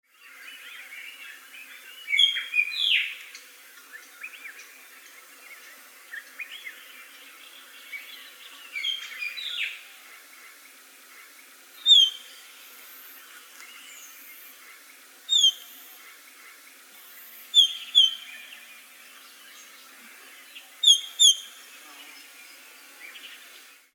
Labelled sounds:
Slender-billed Starling (Onychognathus tenuirostris)
- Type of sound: call
- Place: Luwalo-area, Ndundulu forest, Udzungwa Mts., Tanzania
- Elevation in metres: 2100
- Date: 2011-10-30 07:51